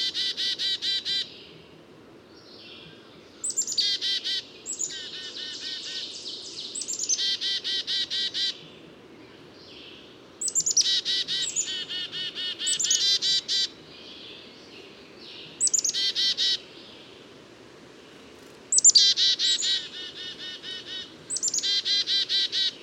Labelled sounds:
Black-capped Chickadee (Poecile atricapillus)